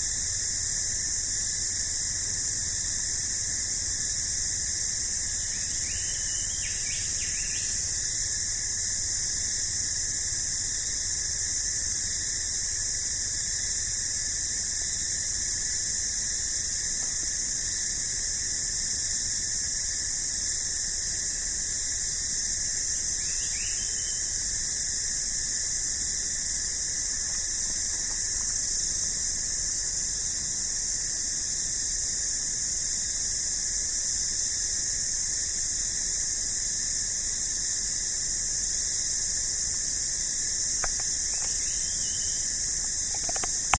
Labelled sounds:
Yellow-throated Whistler (Pachycephala macrorhyncha)
- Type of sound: song